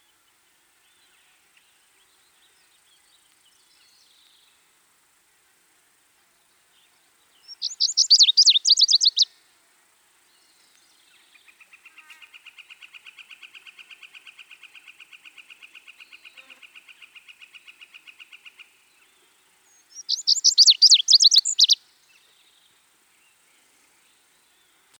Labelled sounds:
Lazuli Bunting (Passerina amoena)
- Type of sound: song